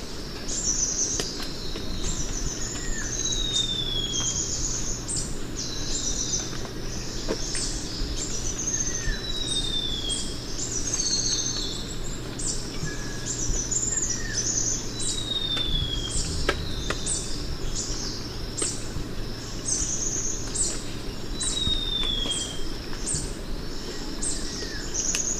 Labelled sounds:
Eyebrowed Wren-Babbler (Napothera epilepidota)
- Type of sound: song